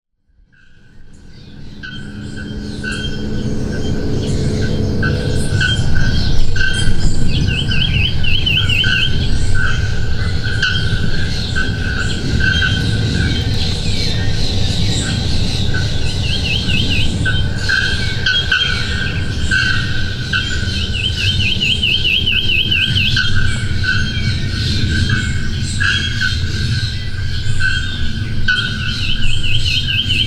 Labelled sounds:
Lemon-chested Greenlet (Hylophilus thoracicus)
- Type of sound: song
- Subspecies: thoracicus
- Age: adult
- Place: Proximidades do Rio Mambucaba, Brazil
- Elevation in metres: 20
- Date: 2016-09-17 06:53
- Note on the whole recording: Birds singing at edge of forest fragment